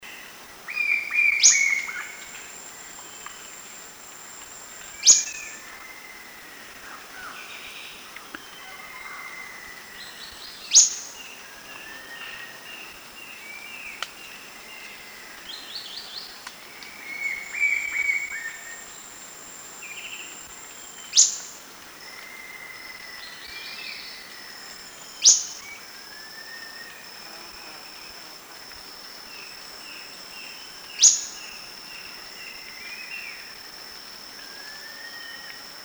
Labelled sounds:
Cream-colored Woodpecker (Celeus flavus)
- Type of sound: song
- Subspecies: flavus
- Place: São Gabriel da Cachoeira, Amazonas, Brazil
- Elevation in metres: 70
- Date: 1998-12-20 08:05